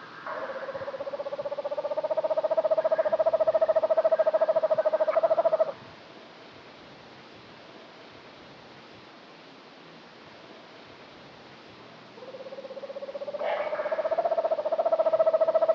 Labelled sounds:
Long-tufted Screech Owl (Megascops sanctaecatarinae)
- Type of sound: song